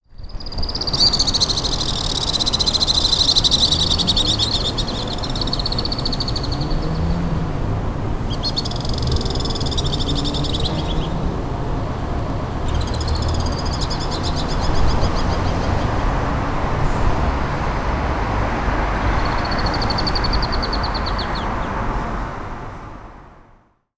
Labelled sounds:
Alpine Swift (Tachymarptis melba)
- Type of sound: flight call
- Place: Turin, Città Metropolitana di Torino, Piemonte, Italy
- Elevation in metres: 240
- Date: 2016-09-11 07:30